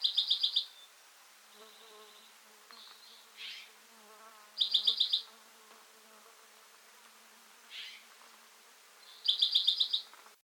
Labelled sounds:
Spotted Towhee (Pipilo maculatus)